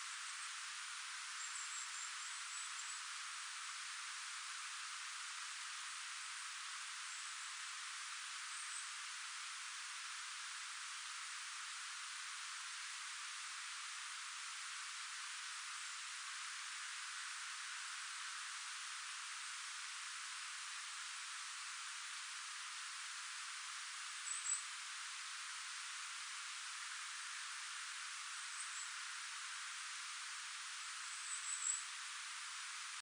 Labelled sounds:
Goldcrest (Regulus regulus)
- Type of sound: call